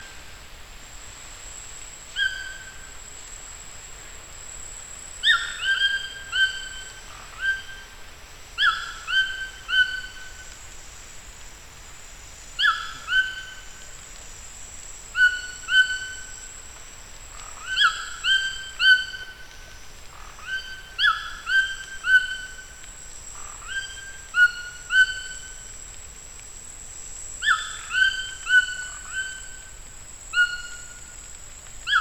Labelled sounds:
White-throated Toucan (Ramphastos tucanus)
- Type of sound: song
- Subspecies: cuvieri
- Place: Carajás, Salobo area, Pará, Brazil
- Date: 2005-01-17 13:00